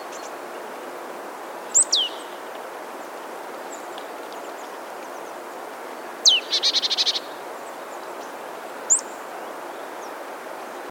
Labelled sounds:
Marsh Tit (Poecile palustris)
- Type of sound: call